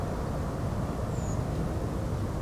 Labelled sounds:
Redwing (Turdus iliacus)
- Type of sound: flight call
- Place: tuin Guus, Laplacestraat Amsterdam, Netherlands
- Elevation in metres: 0
- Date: 2019-04-05 04:20